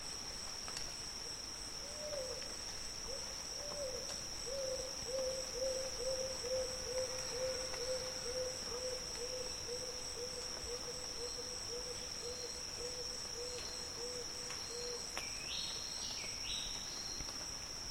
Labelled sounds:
Purple-capped Fruit Dove (Ptilinopus ponapensis)
- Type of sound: song
- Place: NE Ridge Pohnpei, Micronesia
- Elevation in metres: 606
- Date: 2010-12-07